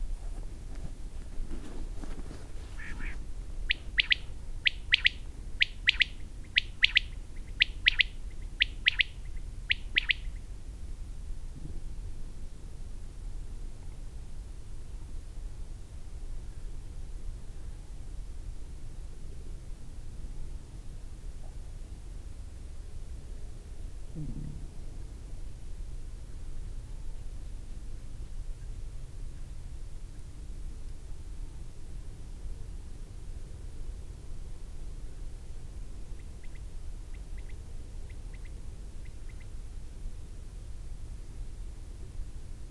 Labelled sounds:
Common Quail (Coturnix coturnix)
- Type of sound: song
- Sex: male
- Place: Ryedale District (near Helperthorpe), North Yorkshire, England, United Kingdom
- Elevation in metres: 80
- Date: 2011-06-03 22:20